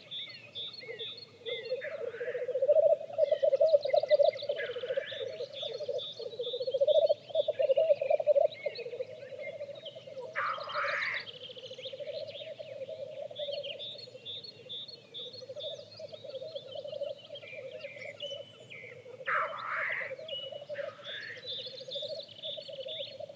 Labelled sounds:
Black Grouse (Lyrurus tetrix)
- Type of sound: song